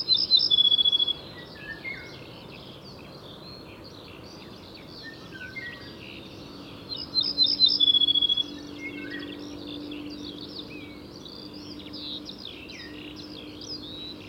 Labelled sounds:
Ortolan Bunting (Emberiza hortulana)
- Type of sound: song